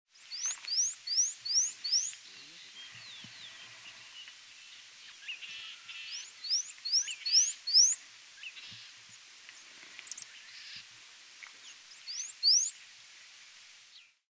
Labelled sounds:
Cape Penduline Tit (Anthoscopus minutus)
- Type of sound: song
- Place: Namibgrens guest farm, Namibia
- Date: 2016-11-05 17:00